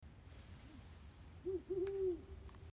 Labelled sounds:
Brown Wood Owl (Strix leptogrammica)
- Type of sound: song
- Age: adult
- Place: Hang Zhou Shi, Zhe Jiang Sheng, China
- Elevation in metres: 10
- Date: 2021-05-05 22:51